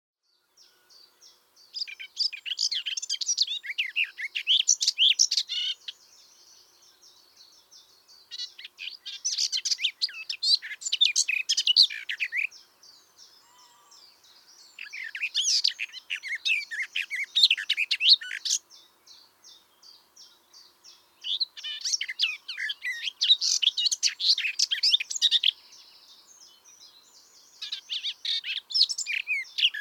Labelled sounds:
Garden Warbler (Sylvia borin)
- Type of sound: song
- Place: Mechels Broek, Mechelen, Antwerpen, Belgium
- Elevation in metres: 0
- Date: 2020-04-23 06:30